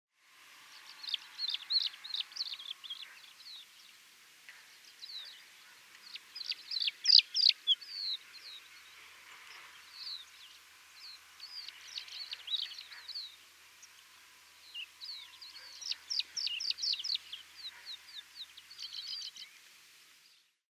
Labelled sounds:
Red-capped Lark (Calandrella cinerea)